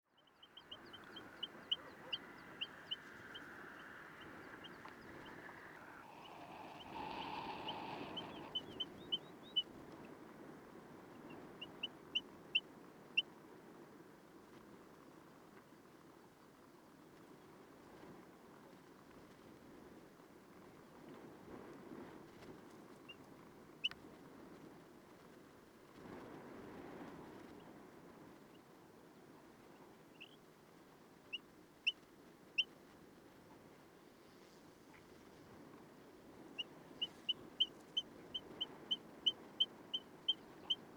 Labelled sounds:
Eurasian Dotterel (Charadrius morinellus)
- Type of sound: song
- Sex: female
- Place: Nipfjället, parkeringen Dalarna, Sweden
- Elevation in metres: 900
- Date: 2019-06-21 10:38